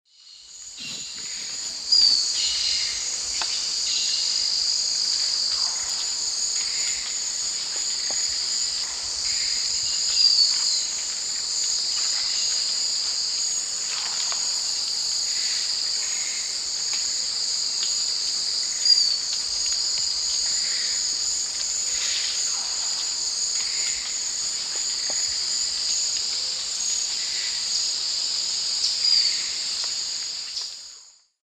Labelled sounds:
White-chested Puffbird (Malacoptila fusca)
- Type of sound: song or call
- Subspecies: fusca
- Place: Sucumbíos: 'La Selva Jungle Lodge', n bank Río Napo, Ecuador
- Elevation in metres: 220